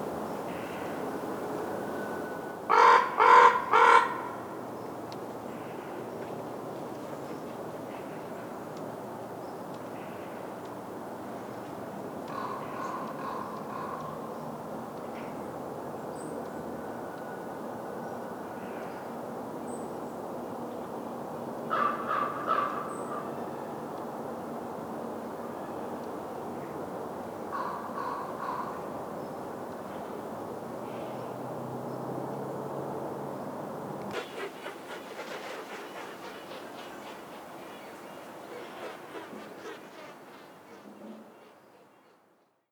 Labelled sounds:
Northern Raven (Corvus corax)
- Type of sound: call